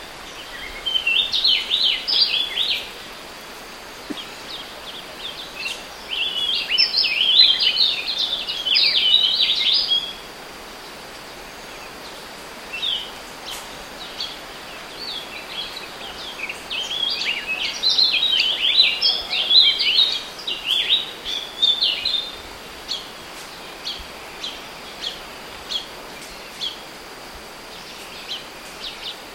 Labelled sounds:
Ashy-bellied White-eye (Zosterops citrinella)
- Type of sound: call, song
- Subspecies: albiventris
- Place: Damar Island, Southwest Maluku, Indonesia
- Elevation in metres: 320
- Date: 2014-10-16 15:30